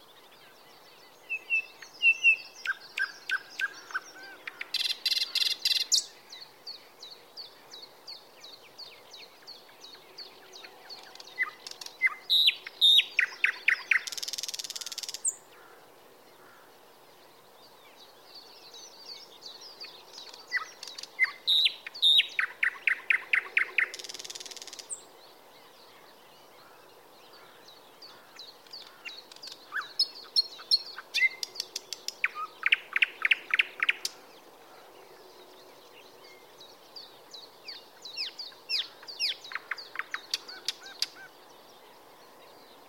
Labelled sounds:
Thrush Nightingale (Luscinia luscinia)
- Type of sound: song